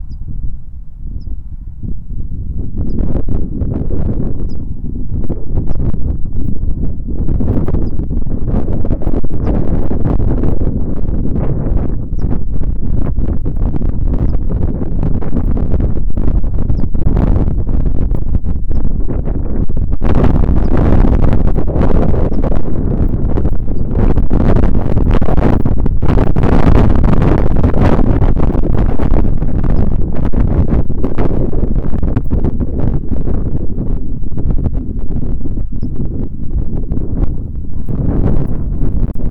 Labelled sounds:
Tree Pipit (Anthus trivialis)
- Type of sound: call
- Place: Great Britain (near Holt), Dorset, England, United Kingdom
- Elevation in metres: 50
- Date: 2020-06-22 14:30